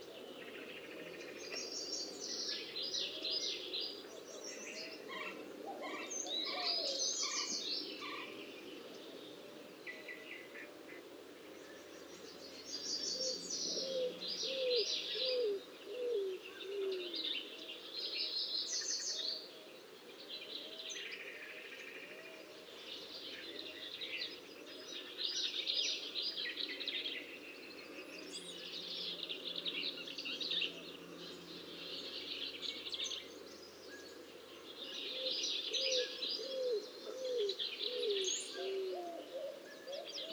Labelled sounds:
Greater Roadrunner (Geococcyx californianus)
- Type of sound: song